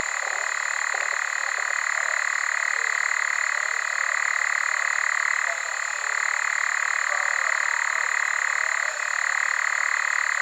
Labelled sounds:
Long-tailed Nightjar (Caprimulgus climacurus)
- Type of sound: song
- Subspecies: sclateri
- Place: Bouna, Savanes, Ivory Coast
- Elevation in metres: 200
- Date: 2018-01-26 19:00
- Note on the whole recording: song, beginning missing